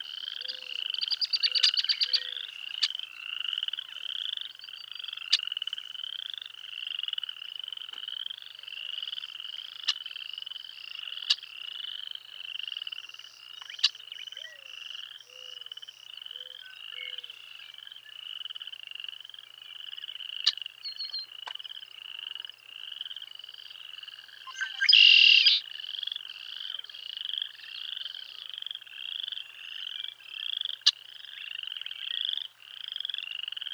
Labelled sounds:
Red-winged Blackbird (Agelaius phoeniceus)